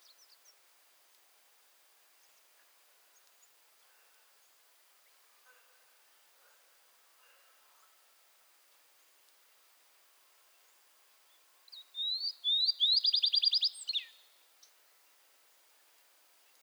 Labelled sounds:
Thick-billed Fox Sparrow (Passerella megarhyncha)
- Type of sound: song